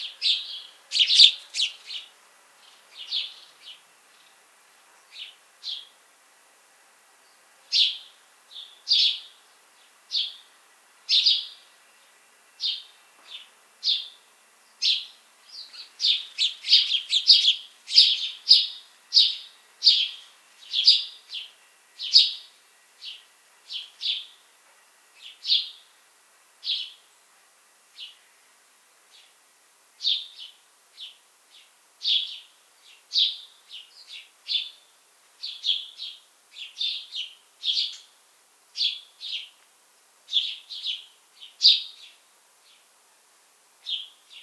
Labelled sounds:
House Sparrow (Passer domesticus)
- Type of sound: song